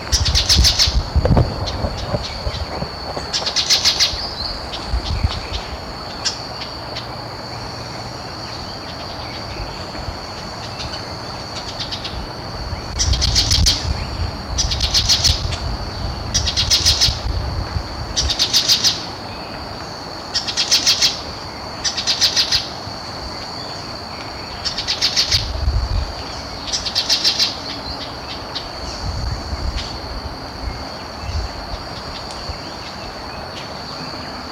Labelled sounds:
Slaty Monarch (Mayrornis lessoni)
- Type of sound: call